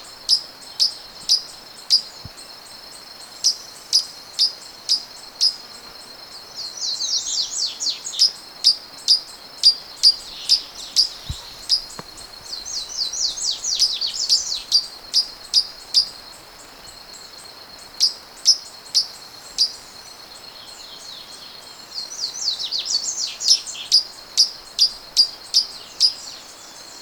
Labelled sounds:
Brown Violetear (Colibri delphinae)
- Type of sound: song